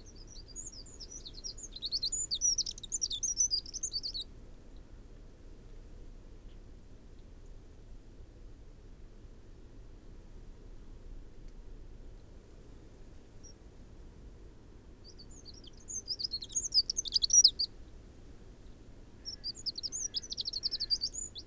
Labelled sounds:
Eurasian Wren (Troglodytes troglodytes)